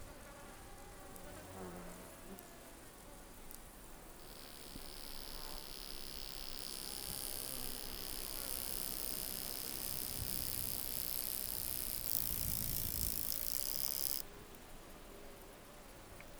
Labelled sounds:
Wing-buzzing Grasshopper (Stenobothrus rubicundulus)
- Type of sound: calling song